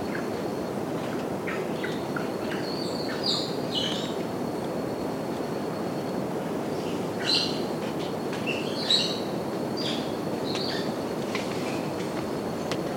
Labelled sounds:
Red-bellied Grackle (Hypopyrrhus pyrohypogaster)